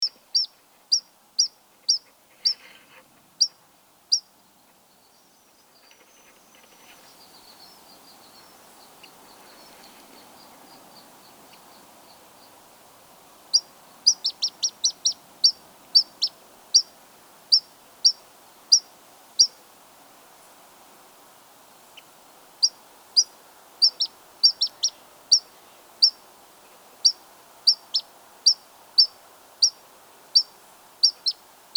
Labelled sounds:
Pygmy Nuthatch (Sitta pygmaea)
- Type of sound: call
- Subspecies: melanotis
- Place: Genesee Mountain Park, Jefferson County, Colorado, United States
- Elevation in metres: 2500
- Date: 2015-04-27 07:01